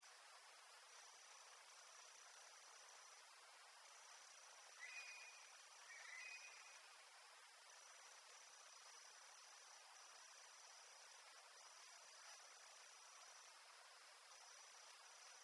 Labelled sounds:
Dusky Megapode (Megapodius freycinet)
- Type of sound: song
- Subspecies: quoyii
- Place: Bacan, northern lowlands northeast of Mt Sibela, North Maluku, Indonesia
- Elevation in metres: 250
- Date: 2014-09-16 05:45